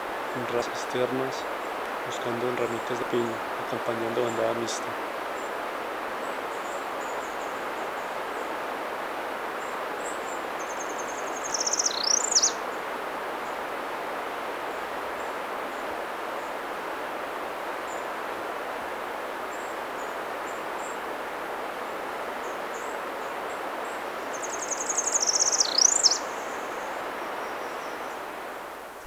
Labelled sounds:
Tropical Parula (Setophaga pitiayumi)
- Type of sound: call